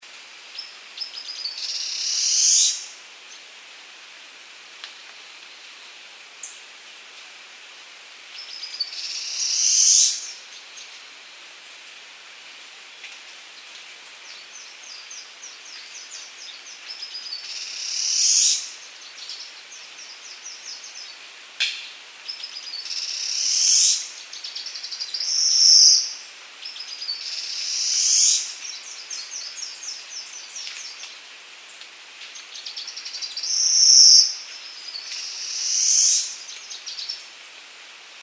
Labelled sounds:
Roraiman Warbler (Myiothlypis roraimae)
- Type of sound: song
- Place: La Escalera, Sierra de Lema, Bolívar, Venezuela
- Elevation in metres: 1100
- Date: 2005-10-22 07:30
- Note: Pair, response to playback. Deserves to be a distinct species, Roraiman Warbler